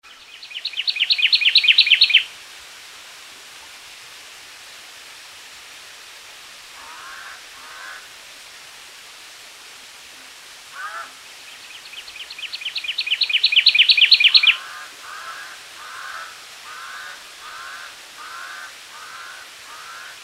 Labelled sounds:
Bangwa Forest Warbler (Bradypterus bangwaensis)
- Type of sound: song
- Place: Njotin protected forest, Njotin, Cameroon
- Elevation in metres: 2050
- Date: 2012-04-05
- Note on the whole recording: Singing from a small patch of fenced off forest next to a creek in Njotin